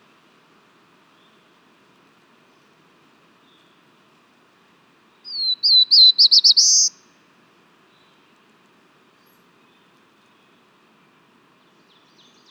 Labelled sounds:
Black-throated Blue Warbler (Setophaga caerulescens)
- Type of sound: song